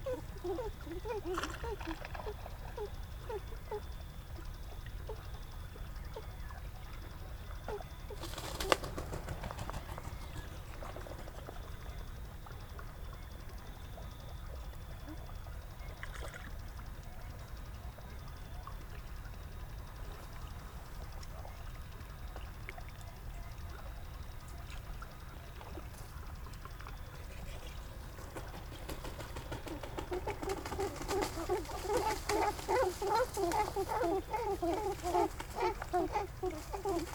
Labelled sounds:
Black-faced Cormorant (Phalacrocorax fuscescens)
- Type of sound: call